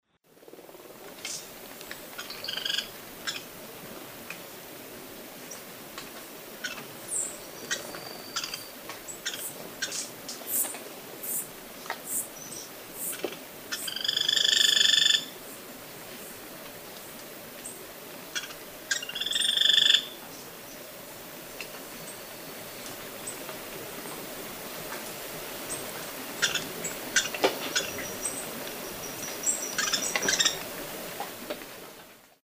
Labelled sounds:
Yellow-vented Woodpecker (Veniliornis dignus)
- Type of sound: call
- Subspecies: dignus
- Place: Esmeraldas: San Vicente Alto, Cordillera de Lachas, Cotacachi-Cayapas Ecological Reserve, Ecuador
- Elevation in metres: 1750
- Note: Moore et al. 2013: Bird Sounds of Ecuador DVD Pair in mixed-species flock